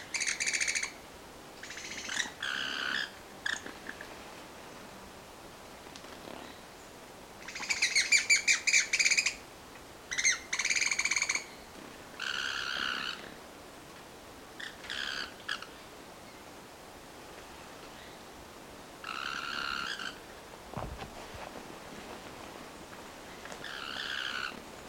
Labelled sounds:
Black-throated Tody-Tyrant (Hemitriccus granadensis)
- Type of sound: song